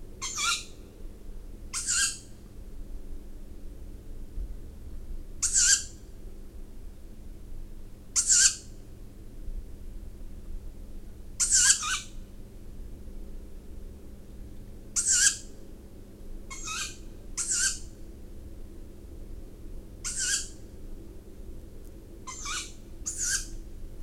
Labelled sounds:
Tawny Owl (Strix aluco)
- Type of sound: begging call